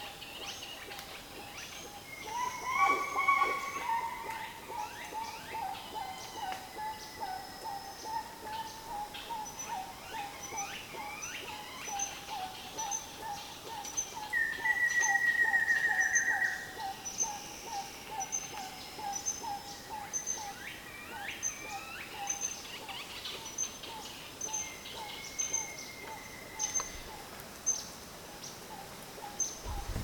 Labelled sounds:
Crested Guan (Penelope purpurascens)
- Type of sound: call, song
- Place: Tikal, Peten, Guatemala
- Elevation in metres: 300
- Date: 2016-12-19 06:30